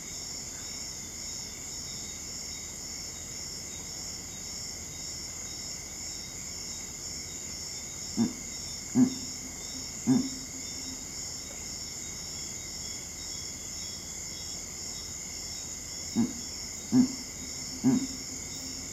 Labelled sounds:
Verreaux's Eagle-Owl (Bubo lacteus)
- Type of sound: call